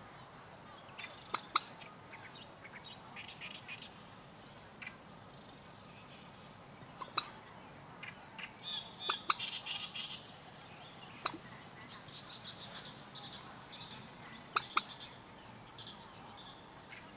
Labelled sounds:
Common Moorhen (Gallinula chloropus)
- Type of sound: call